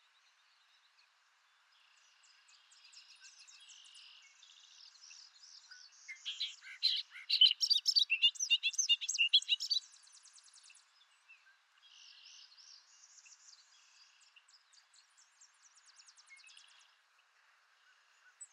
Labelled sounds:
Bobolink (Dolichonyx oryzivorus)
- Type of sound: song